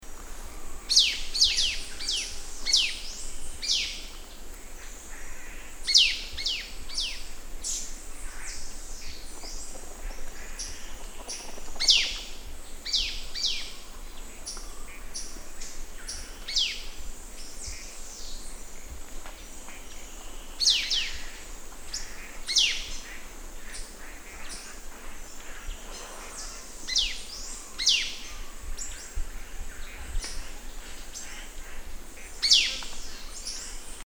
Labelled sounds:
Yellow-green Grosbeak (Caryothraustes canadensis)
- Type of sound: call
- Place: Rebio do Gurupi, Brazil
- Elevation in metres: 80
- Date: 2018-06-24 10:30